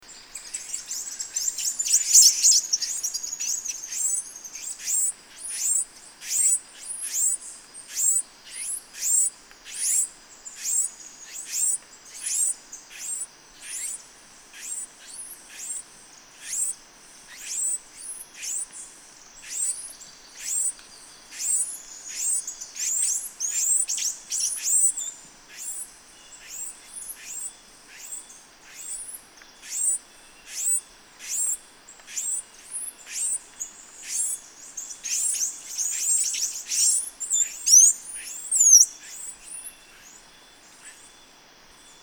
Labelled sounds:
Black-chinned Mountain Tanager (Anisognathus notabilis)
- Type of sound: call and begging call
- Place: RNA Las Tangaras, Choco, Colombia
- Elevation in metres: 1800
- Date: 2011-06-26 08:50
- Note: natural vocalization; calls from at least three adult birds and begging calls from an older juvenile (the high pitched calls throughout the cut)